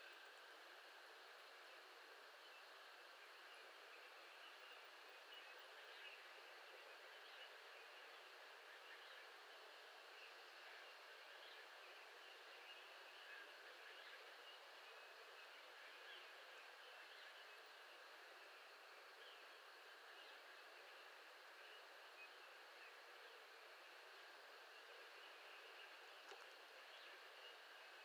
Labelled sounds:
Vermilion Flycatcher (Pyrocephalus obscurus)
- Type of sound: dawn song